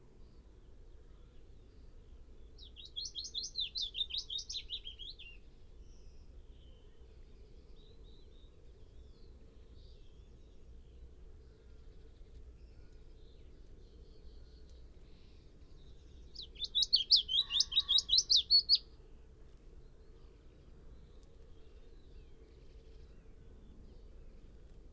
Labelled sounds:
Willow Warbler (Phylloscopus trochilus)
- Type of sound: song
- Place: Ryedale District (near West Lutton), North Yorkshire, England, United Kingdom
- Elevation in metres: 100
- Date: 2016-04-17 07:00